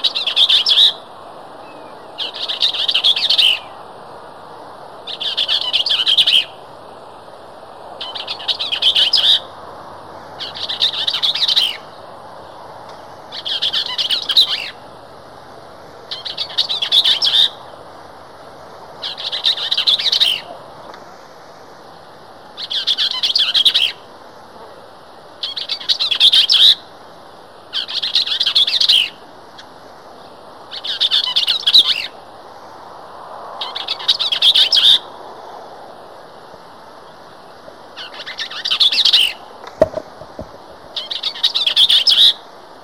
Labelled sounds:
Bell's Vireo (Vireo bellii)
- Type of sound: song